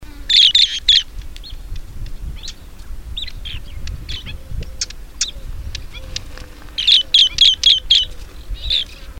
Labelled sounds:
Asian Green Bee-eater (Merops orientalis)
- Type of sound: call
- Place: Saldi, Amreli, Gujarat, India
- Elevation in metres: 100
- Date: 2014-04-17 10:30